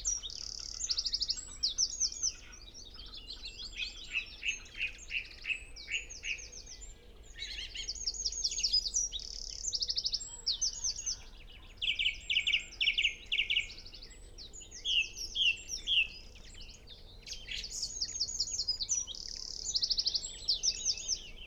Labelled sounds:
Song Thrush (Turdus philomelos)
- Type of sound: song